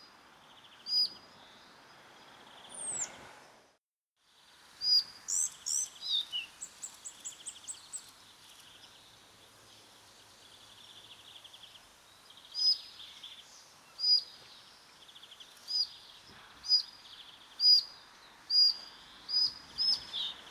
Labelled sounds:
Collared Flycatcher (Ficedula albicollis)